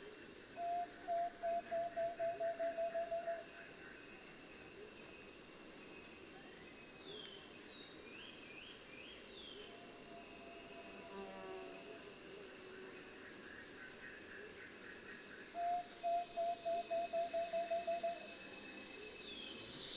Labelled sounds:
Yellow-spotted Barbet (Buccanodon duchaillui)
- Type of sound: song